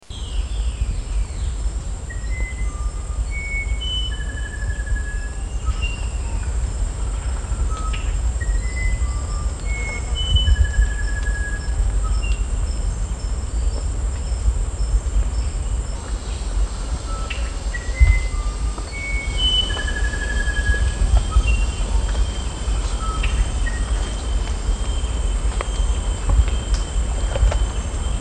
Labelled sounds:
Musician Wren (Cyphorhinus arada)
- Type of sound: song
- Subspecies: interpositus
- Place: Mato Grosso; Rio Teles Pires, near Rio Cristalino, Brazil
- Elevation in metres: 240
- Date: 1996-11-12 10:30